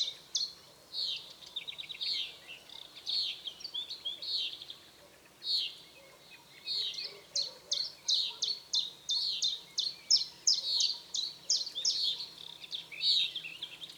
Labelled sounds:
Common Chiffchaff (Phylloscopus collybita)
- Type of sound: song